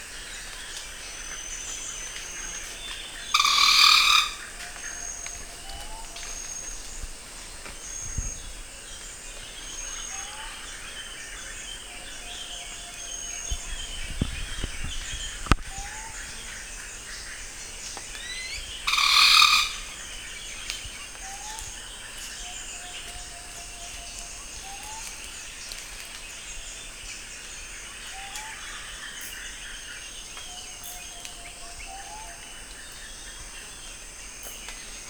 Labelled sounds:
Rufous-sided Broadbill (Smithornis rufolateralis)
- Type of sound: call
- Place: Kakum NP (Abrufo Forest), Ghana
- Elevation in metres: 170
- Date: 2017-11-01 09:30
- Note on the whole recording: Individual was making short, circular flight display from an exposed perch inside forest; call occurred during flights